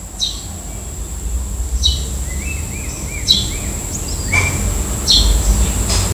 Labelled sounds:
Crested Serpent Eagle (Spilornis cheela)
- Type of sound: call
- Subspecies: richmondi
- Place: Stapok area of Batu Kawa, Bahagian Kuching, Sarawak, Malaysia
- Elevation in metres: 20
- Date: 2018-11-09 09:04